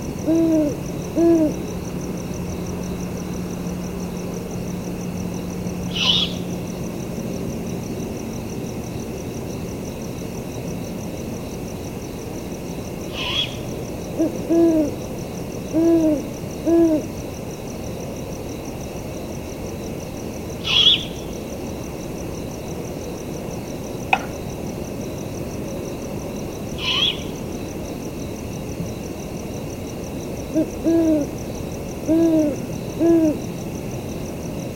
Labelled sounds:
Great Horned Owl (Bubo virginianus)